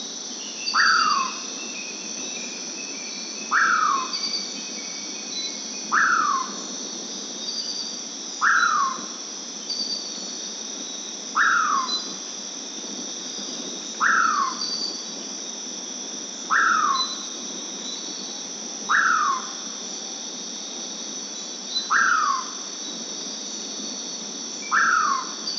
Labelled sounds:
Ocellated Poorwill (Nyctiphrynus ocellatus)
- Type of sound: song